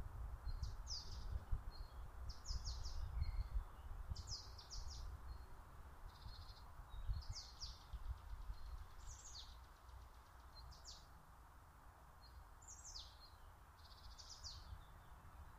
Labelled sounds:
Marsh Tit (Poecile palustris)
- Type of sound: call